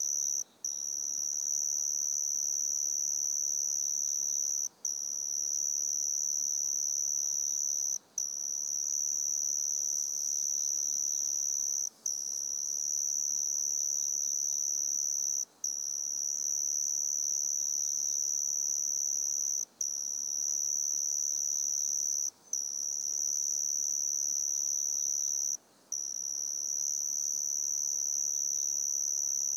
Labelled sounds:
Polionemobius taprobanense
- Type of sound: calling song